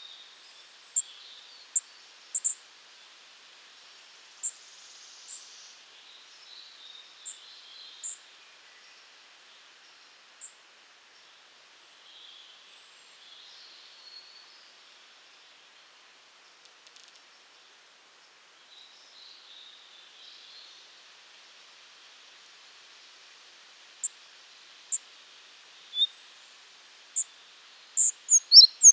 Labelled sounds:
Red-breasted Flycatcher (Ficedula parva)